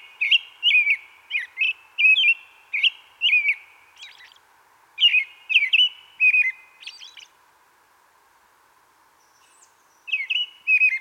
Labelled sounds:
American Robin (Turdus migratorius)